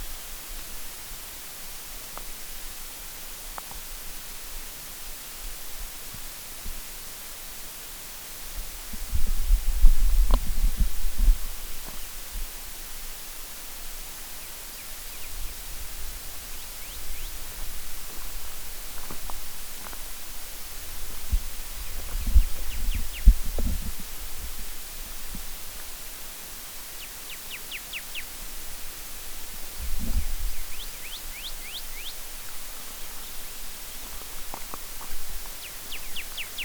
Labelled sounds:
Northern Cardinal (Cardinalis cardinalis)
- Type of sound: song
- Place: Dugout Wells, Big Bend National Park, TX, United States
- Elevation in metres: 910
- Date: 2016-05-30 9:39
- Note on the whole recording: Bird seen perched at top of cottonwood (tallest tree in location). Recording edits: normalized to -1.0 db. Removed narration and disruptive sounds